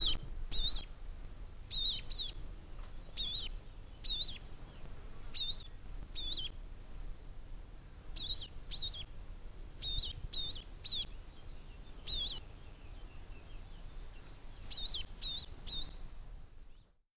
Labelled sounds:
Rock Sparrow (Petronia petronia)
- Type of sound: call
- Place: San Marco dei Cavoti, Provincia di Benevento, Campania, Italy
- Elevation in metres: 700
- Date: 2020-07-04 18:00